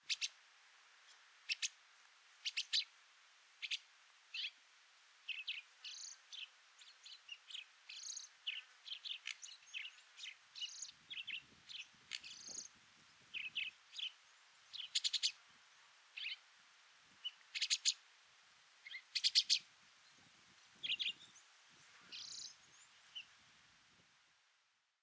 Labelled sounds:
Sahel Bush Sparrow (Gymnoris dentata)
- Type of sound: call, song
- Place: Lompoul, Louga Region, Senegal
- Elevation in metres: 20
- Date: 2017-01-04 09:00
- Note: Several birds in the area, outside regular known distribution range. At least two birds calling (and singing?) in this cut